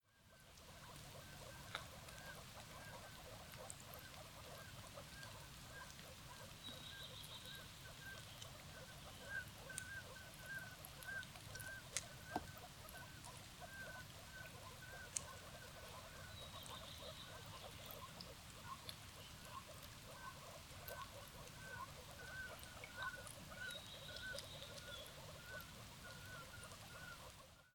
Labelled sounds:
Common Scoter (Melanitta nigra)
- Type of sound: flight call
- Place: Malå Municipality, Västerbottens län, Sweden
- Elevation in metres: 380
- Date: 2020-05-25 23:00
- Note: Recorded during light rain